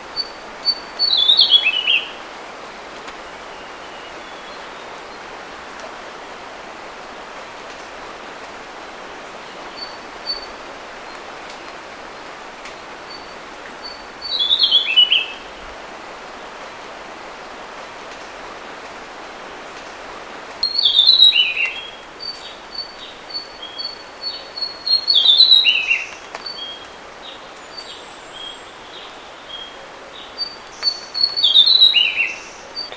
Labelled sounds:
Javan Tesia (Tesia superciliaris)
- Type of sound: song